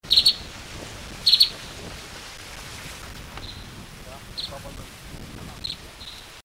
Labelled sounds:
Streaked Spiderhunter (Arachnothera magna)
- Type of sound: flight call, song
- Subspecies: magna
- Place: Narphung, Trashigang, Bhutan
- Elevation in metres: 2100
- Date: 2012-11-21 13:00
- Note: Given in flight between two banana groves. A bit of wind noise filtered